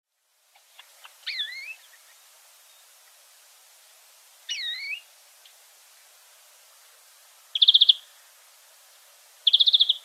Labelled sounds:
European Greenfinch (Chloris chloris)
- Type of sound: call
- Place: Metsküla rand, Lääneranna vald, Lääne maakond, Estonia
- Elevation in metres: 0
- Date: 2017-12-17 11:40